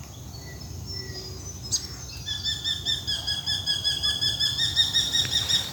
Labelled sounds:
Brown Goshawk (Accipiter fasciatus)
- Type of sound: call
- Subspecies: fasciatus
- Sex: male
- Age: adult
- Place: Bilambil Heights, New South Wales, Australia
- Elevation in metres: 0
- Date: 2020-10-22 07:26